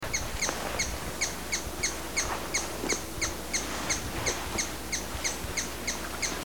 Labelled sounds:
Fiery-throated Hummingbird (Panterpe insignis)
- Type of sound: call
- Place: Cerro de la Muerte, Carretera Interamericana, San Jose, Costa Rica
- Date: 1993-11-24